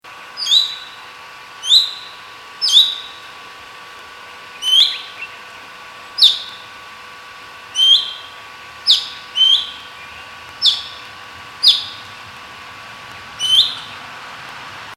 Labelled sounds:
Bronzed Drongo (Dicrurus aeneus)
- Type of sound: song
- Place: Khao Yai National Park, Nakhon Ratchasima, Thailand
- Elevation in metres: 780
- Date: 2002-04-15